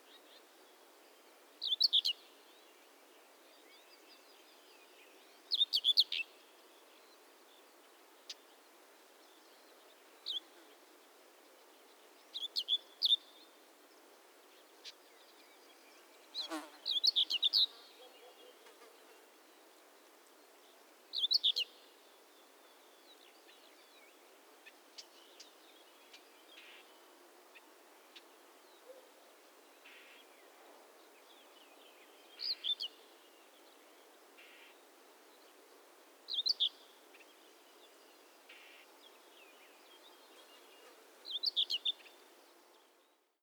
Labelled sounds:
Common Whitethroat (Curruca communis)